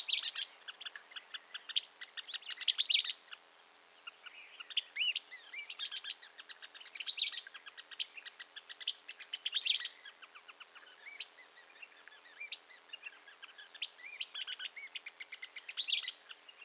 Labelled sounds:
Western Kingbird (Tyrannus verticalis)
- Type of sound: dawn song